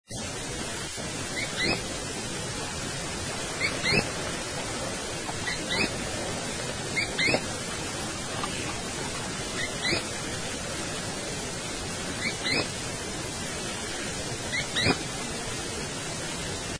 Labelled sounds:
Azara's Spinetail (Synallaxis azarae)
- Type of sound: song
- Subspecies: superciliosa
- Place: Parque Nacional Calilegua, Ledesma, Jujuy, Argentina
- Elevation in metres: 1500
- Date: 2005-09-12 09:30